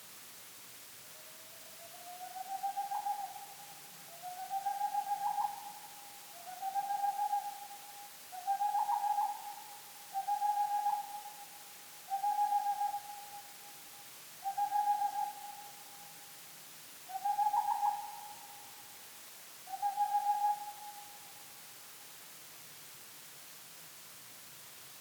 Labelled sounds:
Boreal Owl (Aegolius funereus)
- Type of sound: song
- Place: Grande-Rivière Château, Jura, Bourgogne-Franche-Comté, France
- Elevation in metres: 1100
- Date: 2021-04-09 23:00